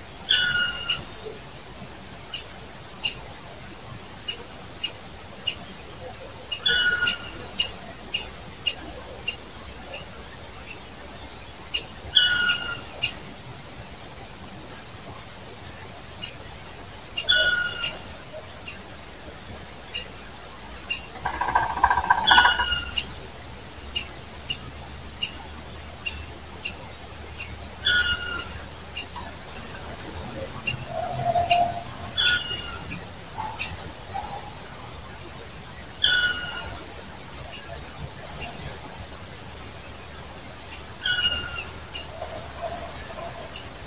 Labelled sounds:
Black Woodpecker (Dryocopus martius)